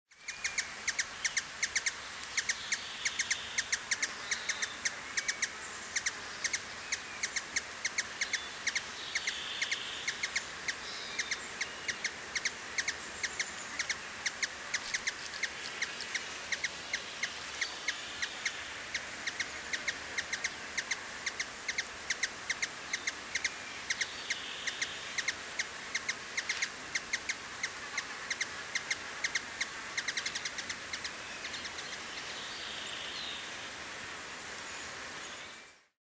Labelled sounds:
Black-chinned Hummingbird (Archilochus alexandri)
- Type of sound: flight call
- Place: Super Trail, Madera Canyon, Continental, Arizona, United States
- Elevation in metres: 1800
- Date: 2012-07-25 10:30